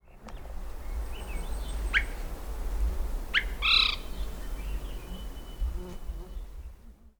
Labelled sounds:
Swainson's Thrush (Catharus ustulatus)
- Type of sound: call
- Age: adult
- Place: Mt. Washington Auto Rd, Coos Co., New Hampshire, United States
- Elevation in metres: 1100
- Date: 2017-06-10 16:20
- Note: two different call notes, 'whit' and 'burr'